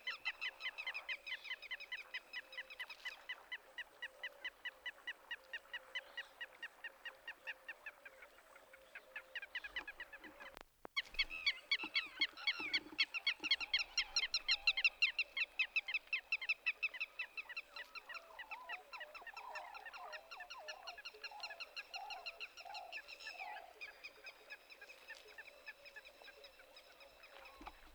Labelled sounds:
Red-wattled Lapwing (Vanellus indicus)
- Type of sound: call